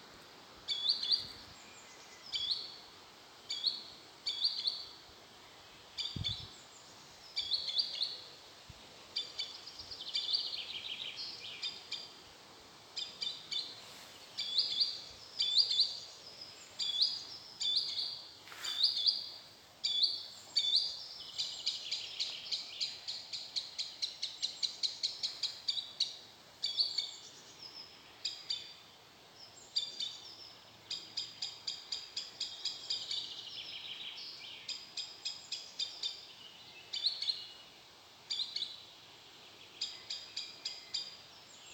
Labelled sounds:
Green Sandpiper (Tringa ochropus)
- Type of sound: alarm call